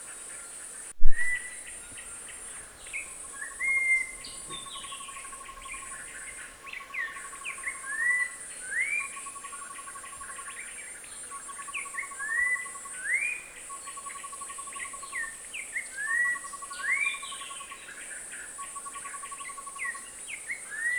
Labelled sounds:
Tanzanian Illadopsis (Illadopsis distans)
- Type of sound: song
- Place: Unguja Ukuu (western part of Jozani NP_rarely visited_includes birds from just outside the forest), Tanzania
- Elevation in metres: 35
- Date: 2021-01-24 06:28